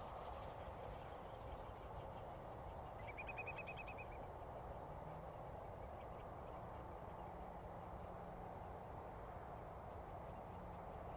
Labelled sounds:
Eurasian Whimbrel (Numenius phaeopus)
- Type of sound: flight call